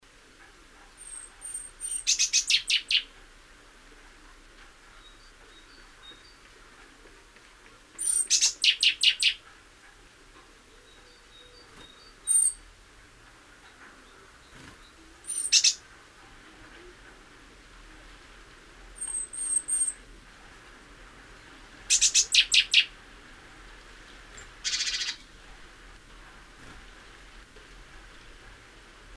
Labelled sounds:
Great Tit (Parus major)
- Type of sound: mimicry
- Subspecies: major
- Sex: male
- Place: Warszawa, Wisła przy ul. Odkryta, Poland
- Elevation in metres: 80
- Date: 2013-03-22 15:00
- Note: mimicry to nuthatch, by feeder; certainly the same bird as: XC123531